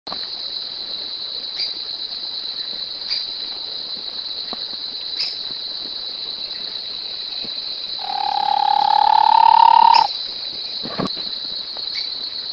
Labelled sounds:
White-breasted Tapaculo (Eleoscytalopus indigoticus)
- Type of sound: song
- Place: Solo Sagrado do Guarapiranga, São Paulo, Brazil
- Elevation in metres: 1200
- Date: 2008-09-10